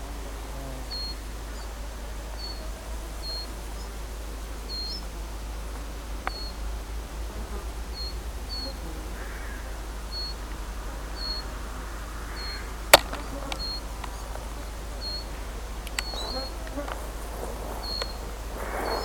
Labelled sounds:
Common Chiffchaff (Phylloscopus collybita)
- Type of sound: call